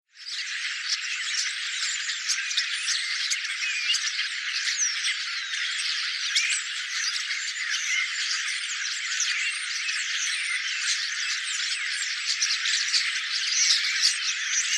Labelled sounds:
Common Starling (Sturnus vulgaris)
- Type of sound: call